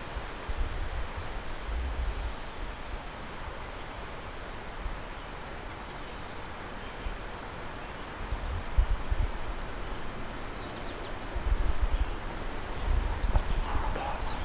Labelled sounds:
American Redstart (Setophaga ruticilla)
- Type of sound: song